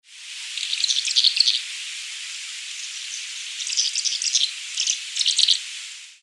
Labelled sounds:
Monte Yellow Finch (Sicalis mendozae)
- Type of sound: song
- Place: Sierras de las Quijadas-San Luis Province, 32°30'01"S, 67°00'41"O, Argentina
- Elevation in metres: 1000
- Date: 2007-02-16 11:00